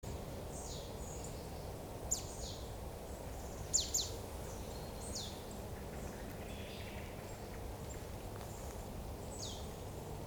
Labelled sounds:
Marsh Tit (Poecile palustris)
- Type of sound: call
- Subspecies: stagnatilis
- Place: Novocheboksarsk, gorod Novocheboksarsk, Chuvashia, Russian Federation
- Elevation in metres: 60
- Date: 2013-10-06 10:00